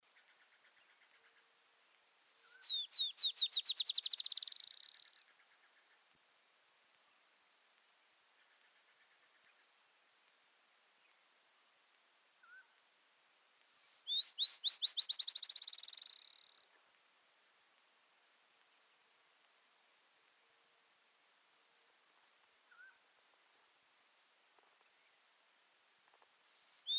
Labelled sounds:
Black-chinned Sparrow (Spizella atrogularis)
- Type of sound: song
- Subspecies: cana
- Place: Rose Mine Valley, San Bernardino Mountains, San Bernardino, California, United States
- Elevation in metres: 2000
- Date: 2001-05-22 06:10
- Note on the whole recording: 2nd recording of this individual on this date